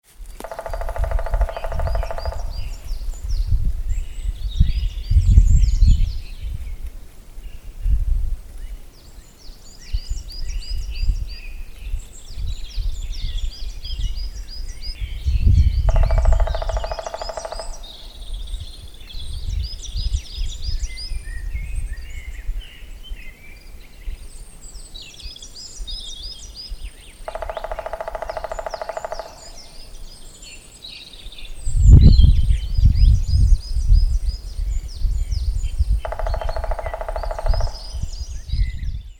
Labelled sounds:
Eurasian Three-toed Woodpecker (Picoides tridactylus)
- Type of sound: drumming
- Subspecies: alpinus
- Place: Haut-Jura, Ain, France
- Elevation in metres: 1450
- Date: 2012-05-07 11:15